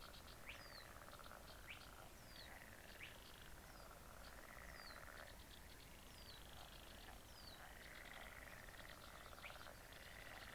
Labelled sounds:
Baillon's Crake (Zapornia pusilla)
- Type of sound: song